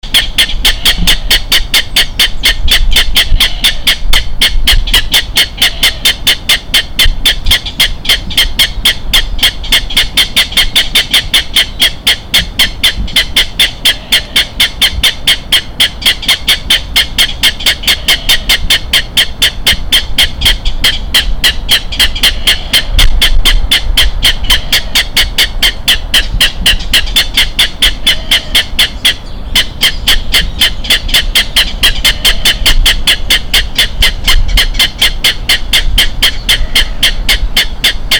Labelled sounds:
Mangrove Rail (Rallus longirostris)
- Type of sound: duet, song, duet song
- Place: Guarau, Peruibe, Sao Paulo, Brazil
- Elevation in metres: 10
- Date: 2012-07-20 09:00